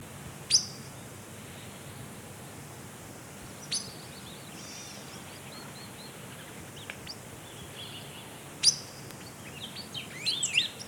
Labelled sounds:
Orinoco Saltator (Saltator orenocensis)